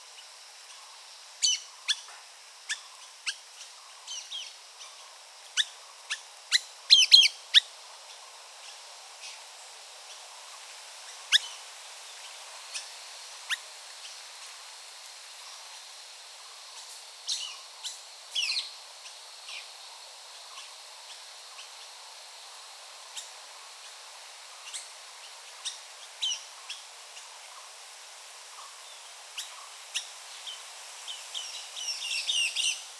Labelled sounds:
Sultan Tit (Melanochlora sultanea)
- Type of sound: call
- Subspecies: flavocristata
- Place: Fraser's Hill, Pahang, Malaysia
- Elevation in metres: 1200
- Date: 2019-09-12 08:00